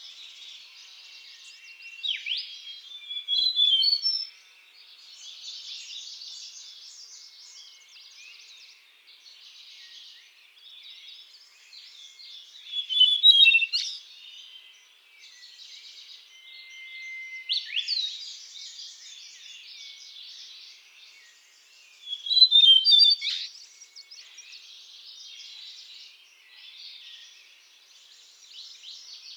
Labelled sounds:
White-tailed Robin (Myiomela leucura)
- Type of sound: song